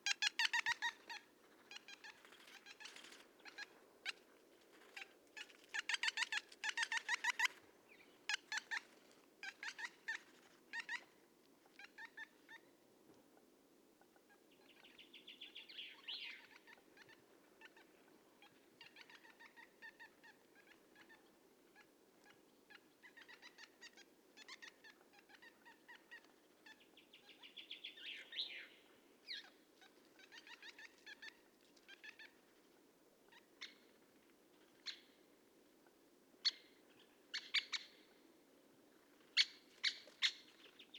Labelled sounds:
Great Spotted Woodpecker (Dendrocopos major)